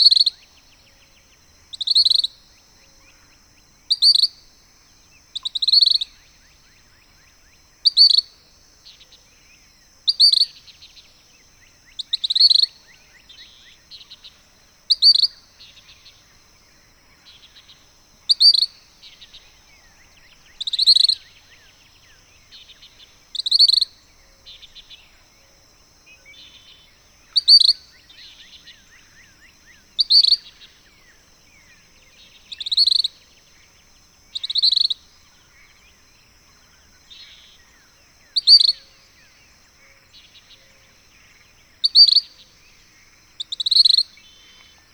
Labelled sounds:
Grey Kingbird (Tyrannus dominicensis)
- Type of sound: dawn song